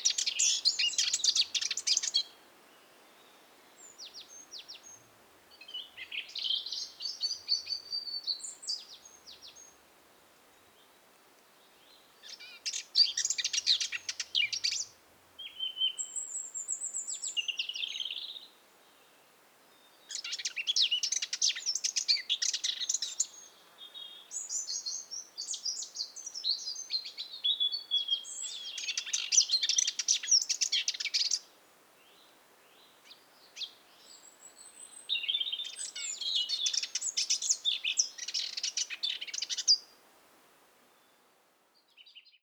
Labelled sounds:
Eastern Subalpine Warbler (Curruca cantillans)
- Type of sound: song